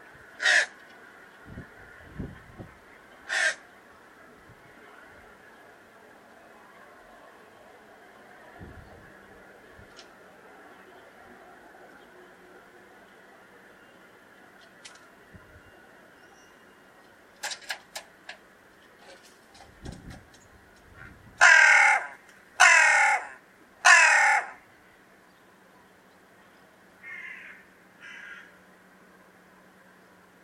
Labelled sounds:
Hooded Crow (Corvus cornix)
- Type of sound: call
- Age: adult, juvenile
- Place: Berlin-Kreuzberg, Germany
- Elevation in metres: 40
- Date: 2022-07-26 09:17
- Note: Adult and juvenile Hooded crows while foraging. Urban enviroment with maple, poplar, basswood and plane trees, and also some bushes and lawns. Feeding place covered with gravel. WS853. Gain: 3 dB; NR: -6 dB; LPF: No; HPF: No. 18°C, light wind sw, overcast. Bird ID verified by automatic wildlife camera